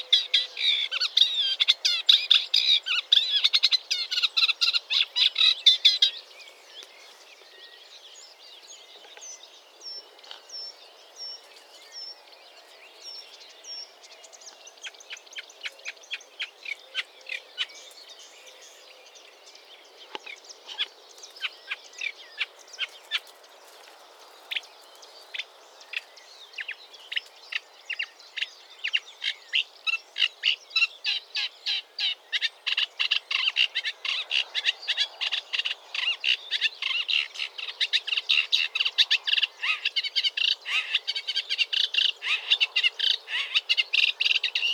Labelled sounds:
Eurasian Reed Warbler (Acrocephalus scirpaceus)
- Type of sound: song